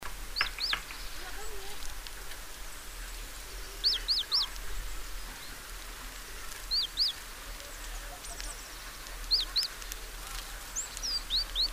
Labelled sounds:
Great Tit (Parus major)
- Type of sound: call
- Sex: male
- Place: Warszawa (near Warsaw), Warszawa, Masovian Voivodeship, Poland
- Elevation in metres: 80
- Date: 2013-02-20 11:00
- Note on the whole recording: Rusian type recorded from the window by feder 1 bird for 150 others